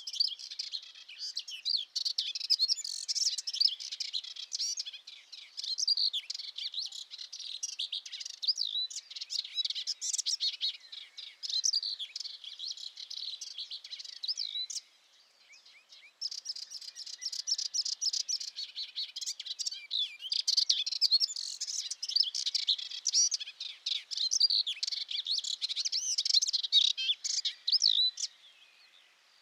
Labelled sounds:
Melodious Warbler (Hippolais polyglotta)
- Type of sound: song